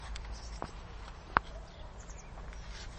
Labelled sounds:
Eurasian Blue Tit (Cyanistes caeruleus)
- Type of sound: call
- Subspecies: caeruleus
- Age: adult
- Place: Gmina Kęty (near Kęty), Powiat oświęcimski, Małopolskie, Poland
- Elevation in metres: 280
- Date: 2021-05-27 19:00